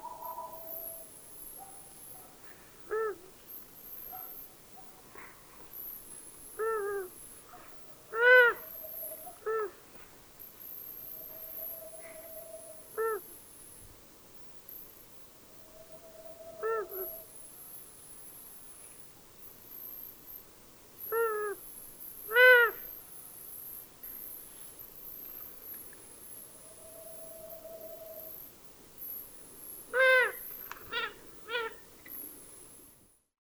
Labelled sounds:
Flammulated Owl (Psiloscops flammeolus)
- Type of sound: song